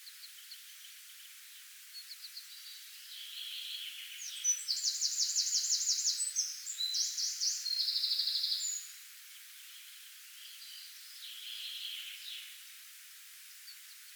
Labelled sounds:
Eurasian Wren (Troglodytes troglodytes)
- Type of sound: song
- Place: Near Neuburg an d. Donau, Germany
- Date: 2015-05-09 07:30